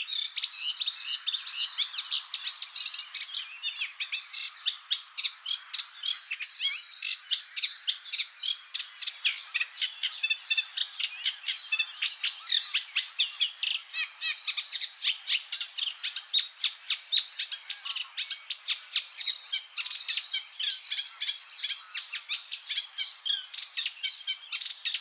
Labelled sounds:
Eurasian Reed Warbler (Acrocephalus scirpaceus)
- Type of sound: song